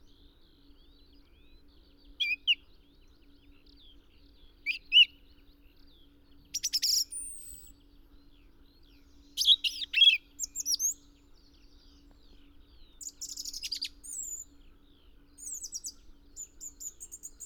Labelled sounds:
Song Thrush (Turdus philomelos)
- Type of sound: song